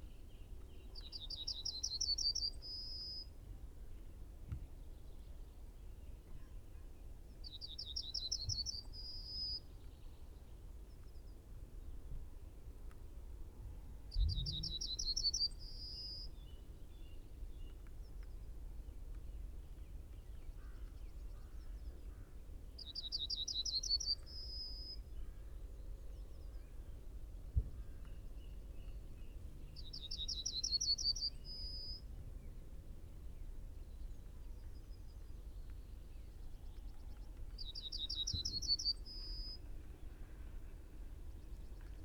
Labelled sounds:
Yellowhammer (Emberiza citrinella)